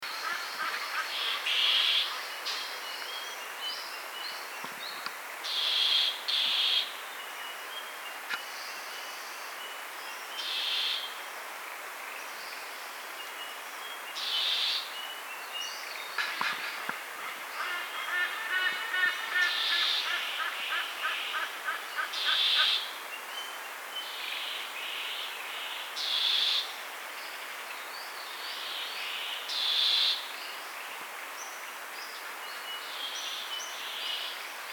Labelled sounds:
Black-fronted Bushshrike (Chlorophoneus nigrifrons)
- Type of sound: call
- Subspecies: nigrifrons
- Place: Magamba Forest, Mazumbai Forest Reserve, Tanga, Tanzania
- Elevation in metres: 1700
- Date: 2017-10-23 15:53
- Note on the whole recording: Probably same bird as XC429829